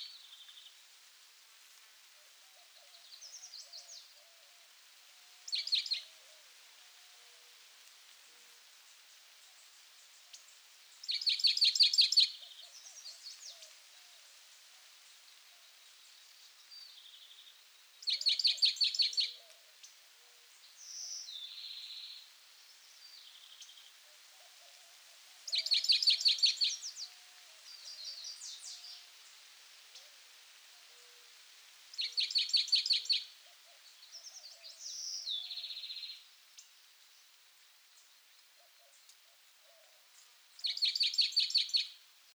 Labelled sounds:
Canyon Towhee (Melozone fusca)
- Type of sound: song